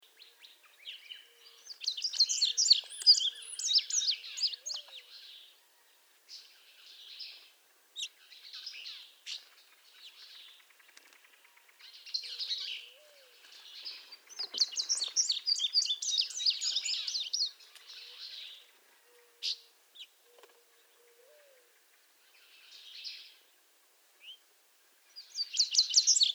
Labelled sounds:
Indigo Bunting (Passerina cyanea)
- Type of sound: call, song
- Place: Leslie Canyon National Wildlife Refuge, Cochise County, Arizona, United States
- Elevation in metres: 1400
- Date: 2020-06-22 05:51